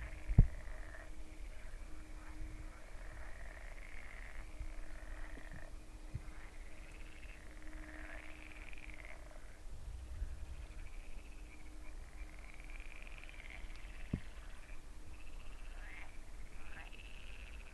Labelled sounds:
Baillon's Crake (Zapornia pusilla)